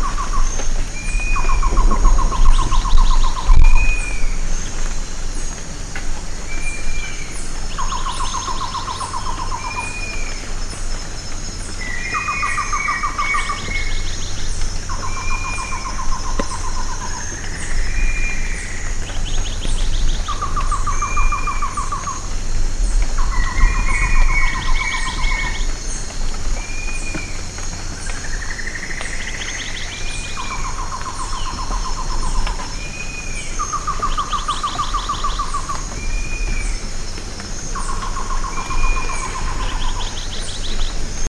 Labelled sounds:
Cocha Antshrike (Thamnophilus praecox)
- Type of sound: song